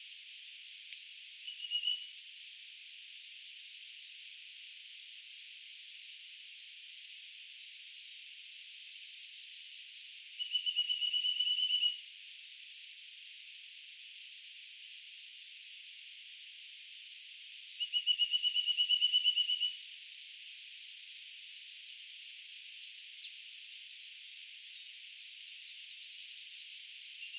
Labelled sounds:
Corsican Nuthatch (Sitta whiteheadi)
- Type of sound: song